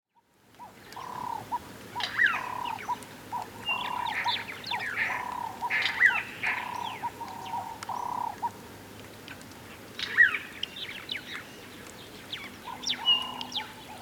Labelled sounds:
Black-backed Puffback (Dryoscopus cubla)
- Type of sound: song
- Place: Northern Tuli Game Reserve, Botswana
- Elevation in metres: 550
- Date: 2023-09-09 07:30